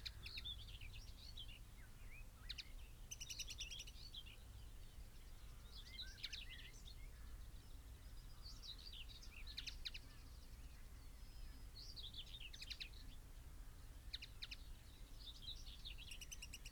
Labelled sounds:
Common Whitethroat (Curruca communis)
- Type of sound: song